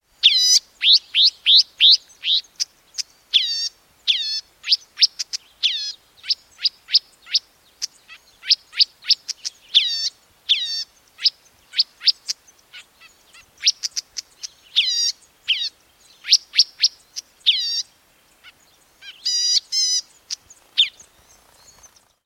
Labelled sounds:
Lazy Cisticola (Cisticola aberrans)
- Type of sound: call, song
- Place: Southwell, near Port Alfred, Eastern Cape, South Africa
- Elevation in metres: 260
- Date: 2021-04-28 10:32
- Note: Calling from rank vegetation in a clearing in valley bush, then flying off